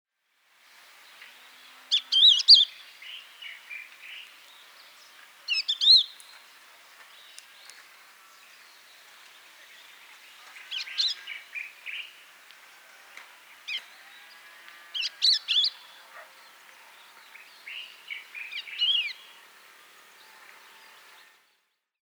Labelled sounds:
Thekla's Lark (Galerida theklae)
- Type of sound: call
- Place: Oued Massa, Morocco
- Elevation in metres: 14
- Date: 2014-03-01 10:30